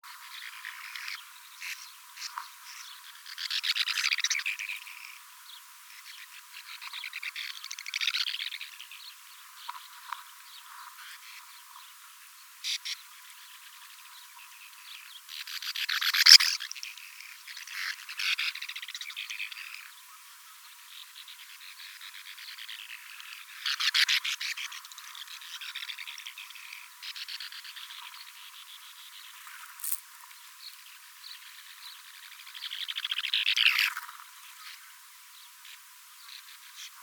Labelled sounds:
Pale Martin (Riparia diluta)
- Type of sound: call, flight call, song
- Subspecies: diluta
- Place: Alat District, Bukhara Province, Uzbekistan
- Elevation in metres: 190
- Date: 2014-05-09 14:00